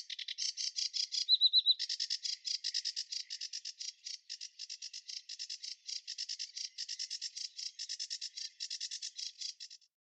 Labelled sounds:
Sedge Warbler (Acrocephalus schoenobaenus)